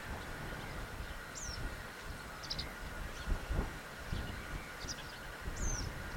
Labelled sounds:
Red-throated Pipit (Anthus cervinus)
- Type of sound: flight call
- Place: Ottenby, Mörbylånga Municipality, Kalmar län, Sweden
- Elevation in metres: 0
- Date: 2023-09-05 07:30